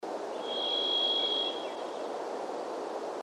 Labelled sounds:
Varied Thrush (Ixoreus naevius)
- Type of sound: song
- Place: McKinley Bar Hiking Trail, Alaska, United States
- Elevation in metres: 611
- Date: 2011-06-08
- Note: Open, white spruce woodland about 2 km from the McKinley River. Pitch of songs varied considerably within the repertoire; this song is somewhat higher frequency than most